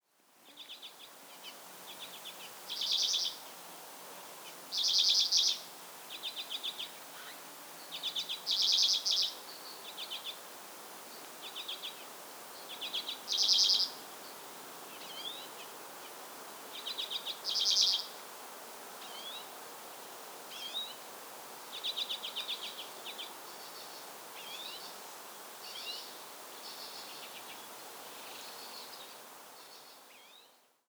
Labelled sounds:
Common Redpoll (Acanthis flammea)
- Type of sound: song
- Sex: male
- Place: Talkeetna, Matanuska-Susitna, Alaska, United States
- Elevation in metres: 130
- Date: 2023-09-03 13:30